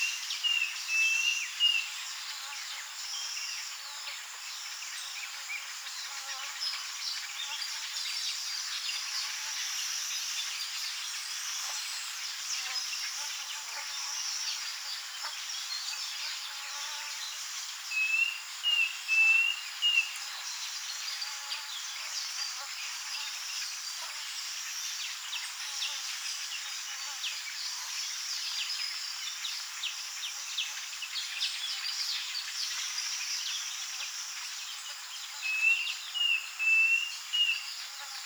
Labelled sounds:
Klaas's Cuckoo (Chrysococcyx klaas)
- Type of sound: song